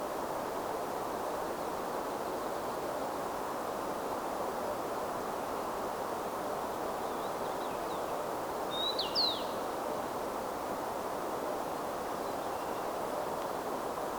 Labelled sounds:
Common Rosefinch (Carpodacus erythrinus)
- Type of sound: song